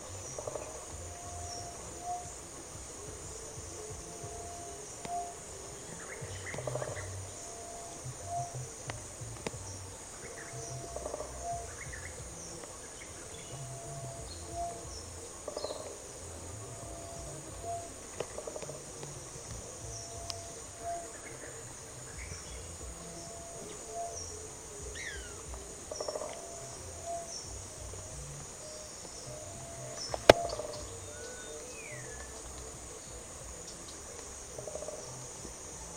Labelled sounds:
Lowland Sooty Boubou (Laniarius leucorhynchus)
- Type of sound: call, drumming
- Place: Stingless Bee Road, Odumase Abrafo, Twifo, Central, Ghana
- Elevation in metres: 140
- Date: 2018-03-27 15:30
- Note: Calling from deep in thickets as ever